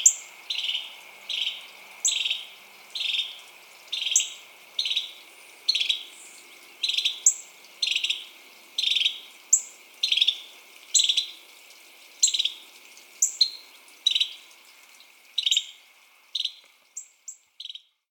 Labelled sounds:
Carolina Wren (Thryothorus ludovicianus)
- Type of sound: call